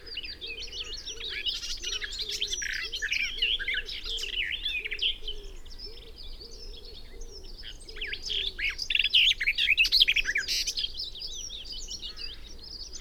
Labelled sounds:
Garden Warbler (Sylvia borin)
- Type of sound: song